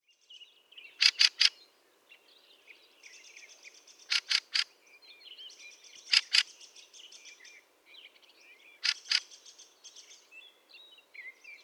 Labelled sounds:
Fieldfare (Turdus pilaris)
- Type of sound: alarm call, call
- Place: Sandvika, Lierne, Trøndelag, Norway
- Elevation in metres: 480
- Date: 2021-05-26 21:55